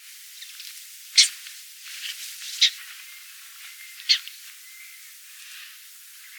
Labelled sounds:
Little Gull (Hydrocoloeus minutus)
- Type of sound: flight call
- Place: Fleury, Aude, Occitanie, France
- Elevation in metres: 0
- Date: 2017-04-08 17:30